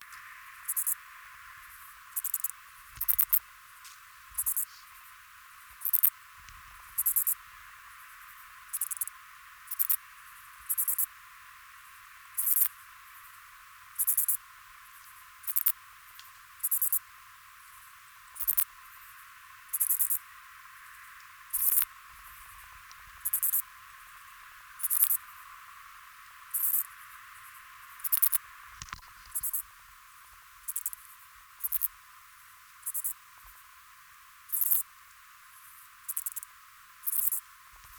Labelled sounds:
Dark Bush-cricket (Pholidoptera griseoaptera)
- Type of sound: calling song
- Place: Baden-Württemberg, Argenmündung am Bodensee, Germany
- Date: 1978-10-07 19:00